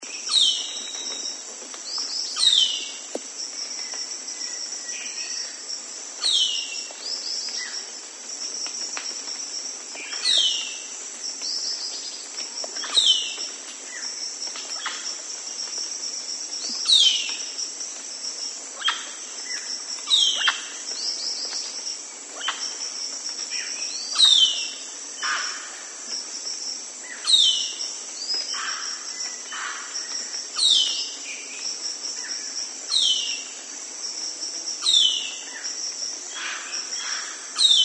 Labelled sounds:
White-browed Hawk (Leucopternis kuhli)
- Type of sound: song
- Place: Rio Tupana, AM, Brazil
- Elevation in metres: 40
- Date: 2008-12-15 6:35
- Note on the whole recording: RTP